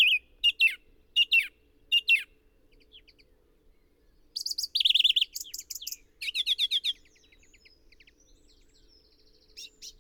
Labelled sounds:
Song Thrush (Turdus philomelos)
- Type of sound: song